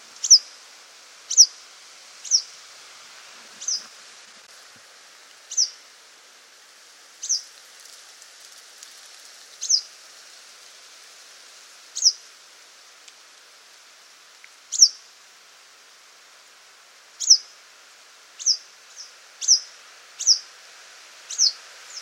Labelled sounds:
Western Yellow Wagtail (Motacilla flava)
- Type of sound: call